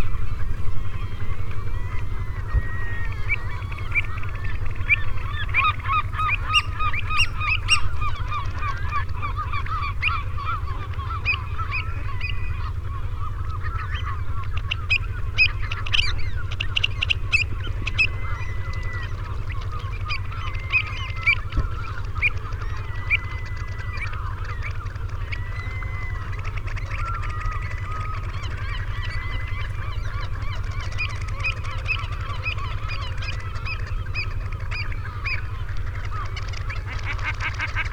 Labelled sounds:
Pied Avocet (Recurvirostra avosetta)